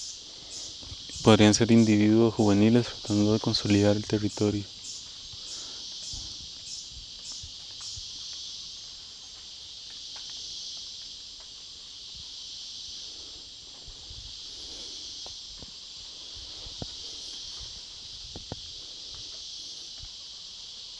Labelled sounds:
Long-billed Hermit (Phaethornis longirostris)
- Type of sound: song